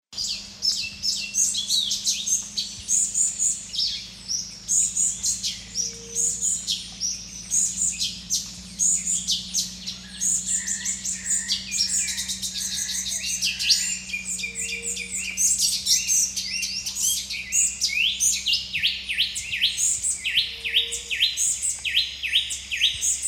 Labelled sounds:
Ochre-breasted Tanager (Chlorothraupis stolzmanni)
- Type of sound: dawn song
- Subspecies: stolzmanni
- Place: Pichincha: Milpe, Ecuador
- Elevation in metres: 1040
- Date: 2021-04-06 06:05